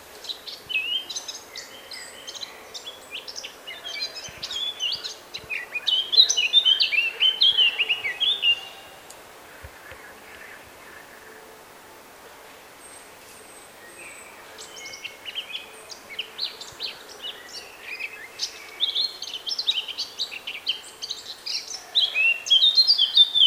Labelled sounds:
Eurasian Blackcap (Sylvia atricapilla)
- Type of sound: song